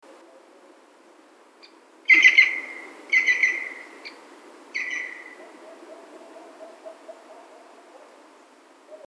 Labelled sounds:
European Green Woodpecker (Picus viridis)
- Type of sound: call
- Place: Augsburg, Siebentischwald, east of past Behringer Hof, Germany
- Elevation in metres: 500
- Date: 2017-07-23 13:30